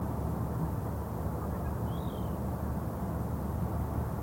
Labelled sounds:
Water Rail (Rallus aquaticus)
- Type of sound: call, nocturnal flight call
- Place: Driel, Overbetuwe, Gelderland, Netherlands
- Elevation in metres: 10
- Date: 2020-03-16 21:30